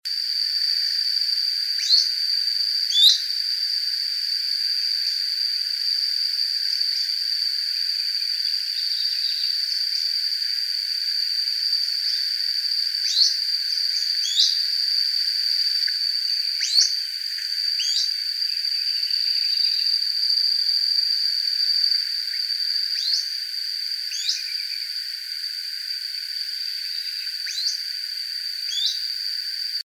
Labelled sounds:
Ochre-cheeked Spinetail (Synallaxis scutata)
- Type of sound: song
- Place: Caimancito-Jujuy-Argentina, Argentina
- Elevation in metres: 400
- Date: 2010-03-01 18:00